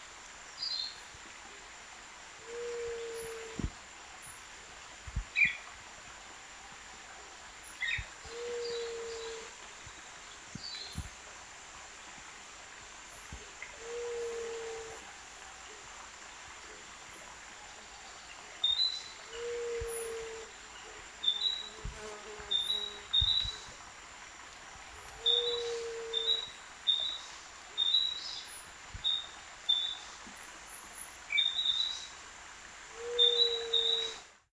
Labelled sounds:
Grey-chested Dove (Leptotila cassinii)
- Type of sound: song